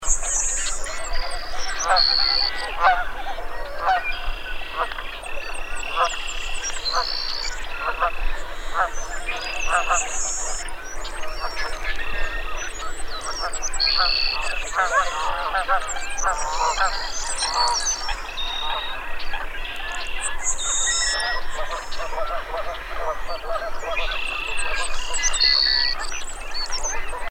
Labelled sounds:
Canada Goose (Branta canadensis)
- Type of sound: call
- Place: 3 km south of Fishing Lake, SK, Canada
- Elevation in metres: 3
- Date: 2013-05-16 07:48